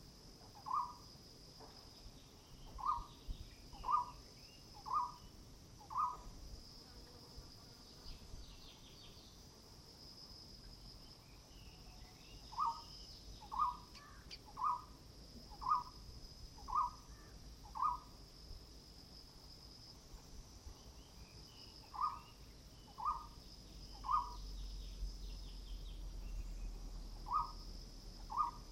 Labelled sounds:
Golden-throated Barbet (Psilopogon franklinii)
- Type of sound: call